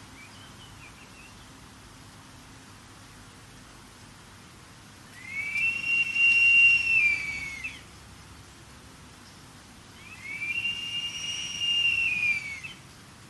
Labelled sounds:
European Honey Buzzard (Pernis apivorus)
- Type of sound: call